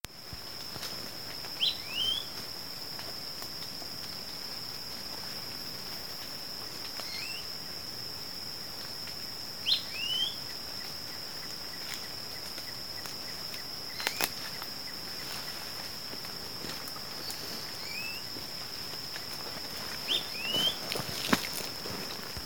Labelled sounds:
Fuscous Flycatcher (Cnemotriccus fuscatus)
- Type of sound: song
- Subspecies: duidae
- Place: Inírida, Guainía, Colombia
- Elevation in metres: 100
- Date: 2019-01-19 06:00